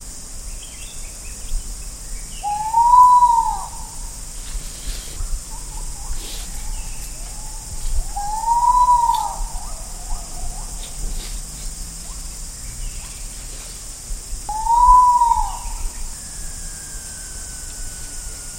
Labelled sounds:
Coral-billed Ground Cuckoo (Carpococcyx renauldi)
- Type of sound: call
- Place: Khao Yai, Thailand
- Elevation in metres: 750
- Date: 2015-03-15 10:30